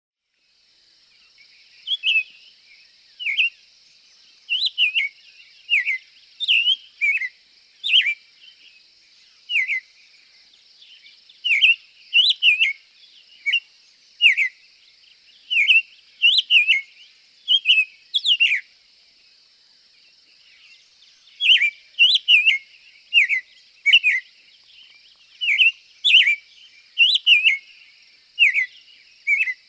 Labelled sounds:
Summer Tanager (Piranga rubra)
- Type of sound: dawn song
- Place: Sycamore Canyon, Santa Cruz County, Arizona, United States
- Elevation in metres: 1200
- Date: 2019-07-27 04:57